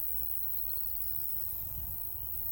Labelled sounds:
Corn Bunting (Emberiza calandra)
- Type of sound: song
- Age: adult
- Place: Arrondissement de Lisieux (near Bavent), Calvados, Normandy, France
- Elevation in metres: 0
- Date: 2023-06-21 10:00
- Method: in the hand